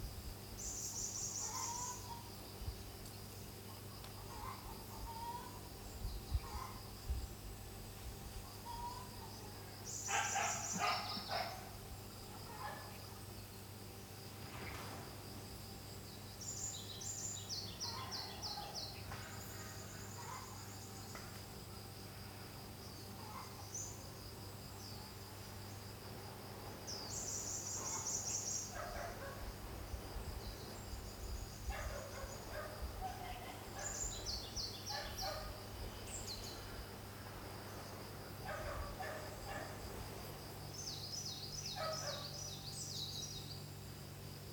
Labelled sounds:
Olive-backed Sunbird (Cinnyris jugularis)
- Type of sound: imitation, song
- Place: Fancun, Wanning, Hainan, China
- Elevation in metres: 20
- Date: 2024-02-14 08:30